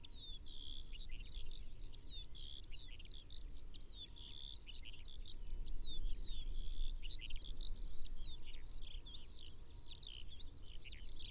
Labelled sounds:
Eurasian Skylark (Alauda arvensis)
- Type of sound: song